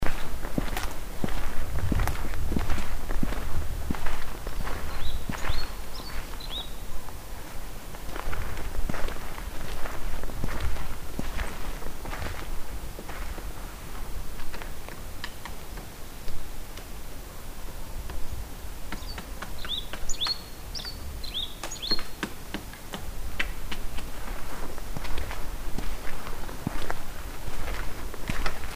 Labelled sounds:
Patagonian Sierra Finch (Phrygilus patagonicus)
- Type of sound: song
- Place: Refugio Neumeyer, Valle Challhuaco, Bariloche, Rio Negro, Argentina
- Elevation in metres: 1300
- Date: 2012-03-24